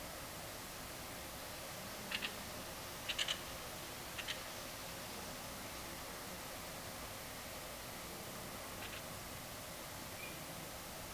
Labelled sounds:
Eurasian Teal (Anas crecca)
- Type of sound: call, flight call, nocturnal flight call
- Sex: female, male
- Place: Rochefort, Charente-Maritime, Nouvelle-Aquitaine, France
- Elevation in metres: 10
- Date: 2024-04-11 21:30
- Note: male calling at the end